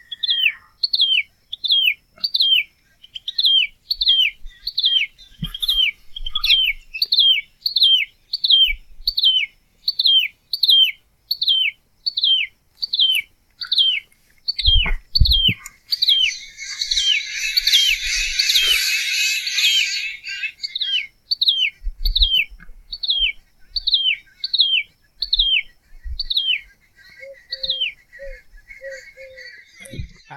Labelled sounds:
Jungle Prinia (Prinia sylvatica)
- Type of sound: song